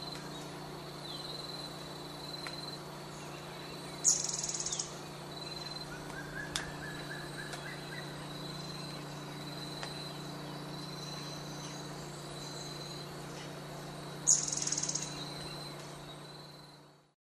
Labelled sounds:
Cinnamon Flycatcher (Pyrrhomyias cinnamomeus)
- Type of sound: song